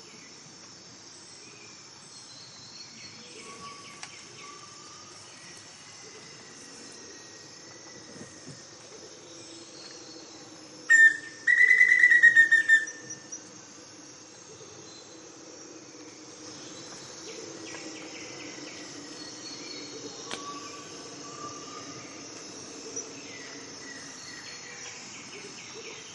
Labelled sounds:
Black-faced Antthrush (Formicarius analis)
- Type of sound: song